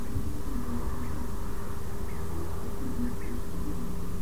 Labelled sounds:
Common Quail (Coturnix coturnix)
- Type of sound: flight call, nocturnal flight call
- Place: Great Britain (near Hunmanby), North Yorkshire, England, United Kingdom
- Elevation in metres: 60
- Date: 2021-06-09 23:03